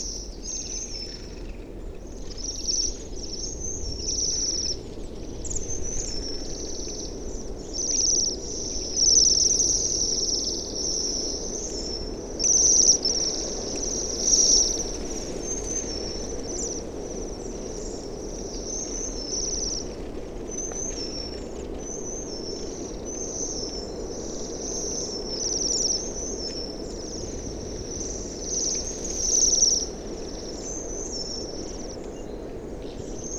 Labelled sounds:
Bohemian Waxwing (Bombycilla garrulus)
- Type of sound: song